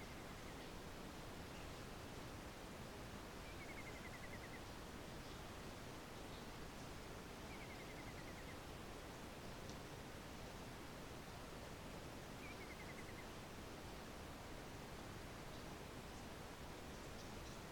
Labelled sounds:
Eurasian Whimbrel (Numenius phaeopus)
- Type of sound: nocturnal flight call